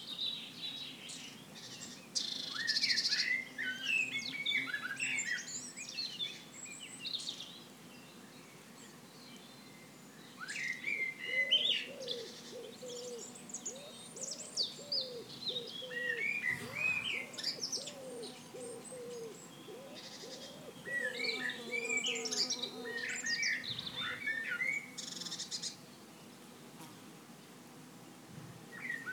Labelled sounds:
Common Blackbird (Turdus merula)
- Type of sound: song